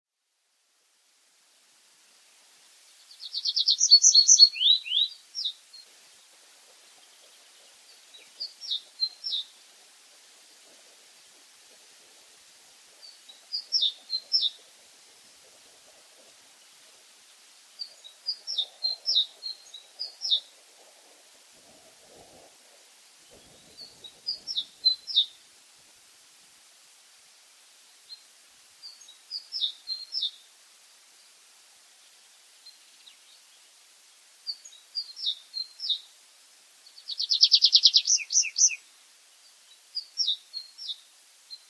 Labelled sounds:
Tree Pipit (Anthus trivialis)
- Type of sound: song
- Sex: male
- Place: Chernyovi Bachiyi, Koprivshtitsa, Sofia Province, Bulgaria
- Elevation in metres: 1200
- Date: 2017-05-18 09:30